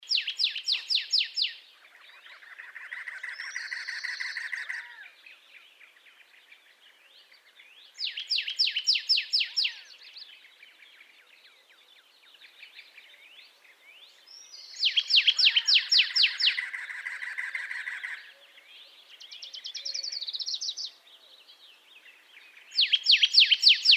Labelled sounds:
Canyon Towhee (Melozone fusca)
- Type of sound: song
- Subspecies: mesoleuca
- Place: Portal, Arizona, United States
- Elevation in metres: 1400
- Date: 2015-05-14 05:19
- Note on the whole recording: The introductory part of song phrases in the first two minutes are sounding very much like a Pyrrhuloxia to me ??!!; (imprinted on one, or imitating one?); 1st of 2 recordings of this individual